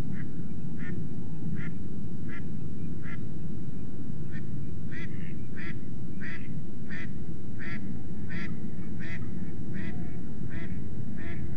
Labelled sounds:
Mallard (Anas platyrhynchos)
- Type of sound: call